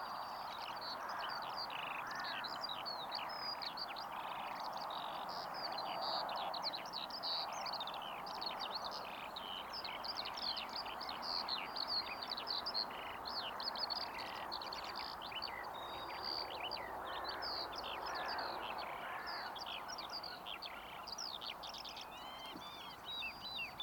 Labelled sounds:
Eurasian Skylark (Alauda arvensis)